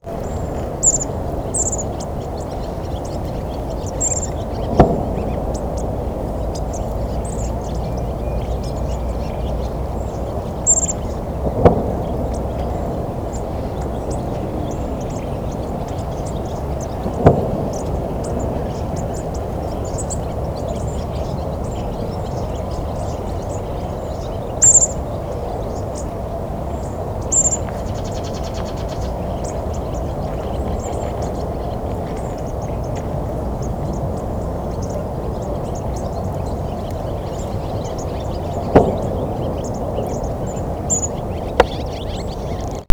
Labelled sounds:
American Bushtit (Psaltriparus minimus)
- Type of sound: call
- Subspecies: personatus
- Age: adult
- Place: Parque Ecológico de Xochimilco, Mexico
- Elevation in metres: 2200
- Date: 2024-02-10 09:30